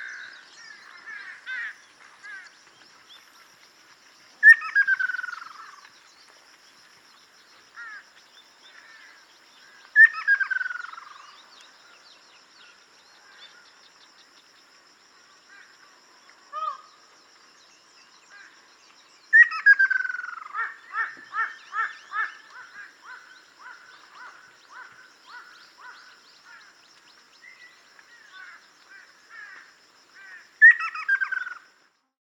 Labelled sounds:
Ruddy Kingfisher (Halcyon coromanda)